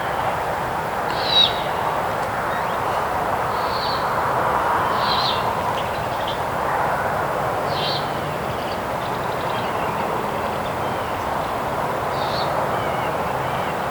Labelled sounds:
Great Horned Owl (Bubo virginianus)
- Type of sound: begging call
- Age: juvenile
- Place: Arvada, Jefferson County, Colorado, United States
- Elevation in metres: 1700
- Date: 2014-08-24 06:30